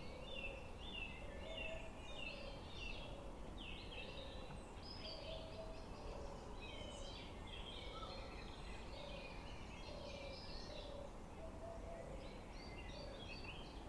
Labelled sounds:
Northern Goshawk (Accipiter gentilis)
- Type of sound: call